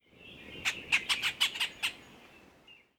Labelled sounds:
Mauritius Bulbul (Hypsipetes olivaceus)
- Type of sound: call
- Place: Gorges View Point, Black River Gorges National Park, Savanne District, Mauritius
- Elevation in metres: 700
- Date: 2017-10-04 07:25